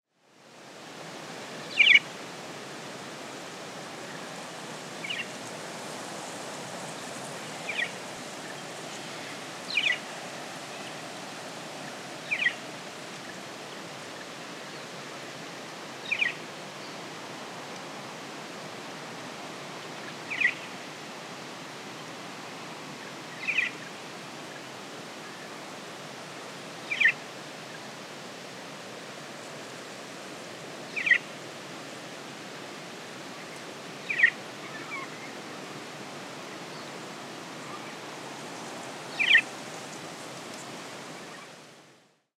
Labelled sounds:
Black-faced Cuckooshrike (Coracina novaehollandiae)
- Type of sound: call
- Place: Paroo Darling National Park, New South Wales, Australia
- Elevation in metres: 120
- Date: 2021-10-01 17:30